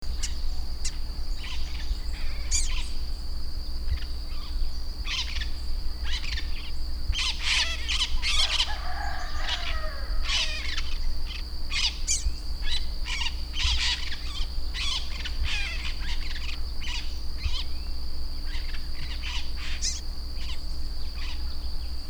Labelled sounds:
Bronze-winged Parrot (Pionus chalcopterus)
- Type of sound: subsong
- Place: Distrito Metropolitano de Quito, Pichincha, Parroquia Nanegalito, Nueva Granada, Hacienda Los Yumbos, Ecuador
- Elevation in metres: 1600
- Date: 2021-02-16 07:19